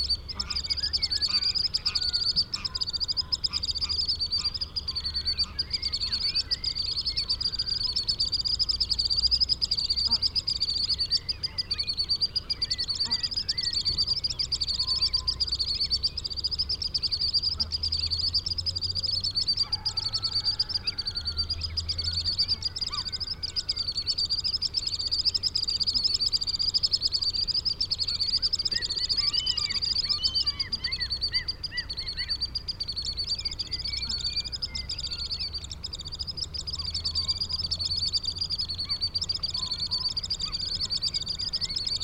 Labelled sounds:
Common Sandpiper (Actitis hypoleucos)